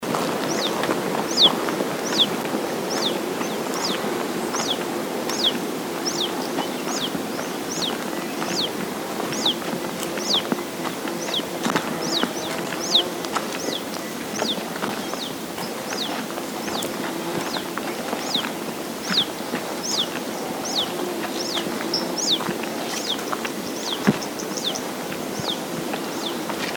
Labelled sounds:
Hooded Mountain Tanager (Buthraupis montana)
- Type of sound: dawn song
- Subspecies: cucullata
- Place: Zamora-Chinchipe: Reserva Tapichalaca, Ecuador
- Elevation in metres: 2640
- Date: 2023-11-01 05:35